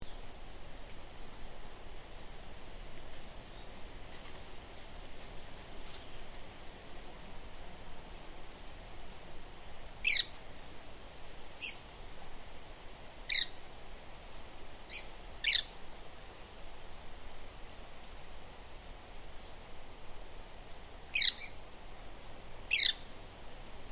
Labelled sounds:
White-bearded Manakin (Manacus manacus)
- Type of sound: call
- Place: Plantage de Vier Hendrikken, Suriname
- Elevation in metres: 10
- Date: 2010-02-25